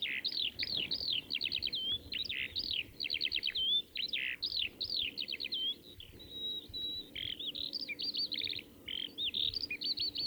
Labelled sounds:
Eurasian Skylark (Alauda arvensis)
- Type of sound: song